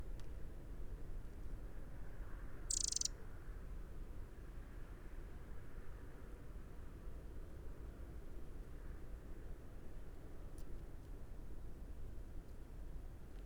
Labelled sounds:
Eurasian Wren (Troglodytes troglodytes)
- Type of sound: call
- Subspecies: troglodytes
- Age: adult
- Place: Ryedale District, (near Helperthorpe), North Yorkshire, England, United Kingdom
- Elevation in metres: 90
- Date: 2020-01-28 08:15
- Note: Wren call ... parabolic ... not filtered ... background noise